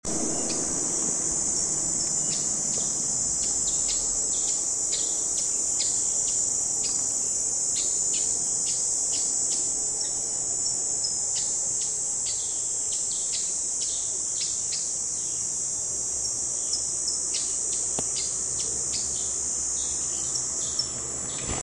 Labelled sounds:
Malagasy Green Sunbird (Cinnyris notatus)
- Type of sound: call
- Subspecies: voeltzkowi
- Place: Djando, Comoros
- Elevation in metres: 160
- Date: 2014-12-08 16:00
- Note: Typical calls of this taxon, would be interested to see genetic work on what it really is, a split would not be very surprising